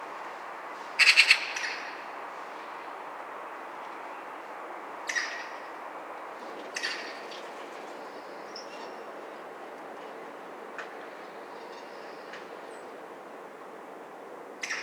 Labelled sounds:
Eurasian Magpie (Pica pica)
- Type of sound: alarm call, call
- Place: Versailles, Yvelines, Île-de-France, France
- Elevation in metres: 110
- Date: 2018-05-02 06:30
- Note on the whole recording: walking on a fence